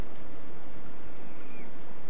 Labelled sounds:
Water Rail (Rallus aquaticus)
- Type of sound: nocturnal flight call
- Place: La Roche-sur-Yon, Vendée, Pays de la Loire, France
- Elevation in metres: 60
- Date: 2020-07-04 23:48
- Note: High Pass filter 220 Hz Pre-Amp 26 dB Gain 16 dB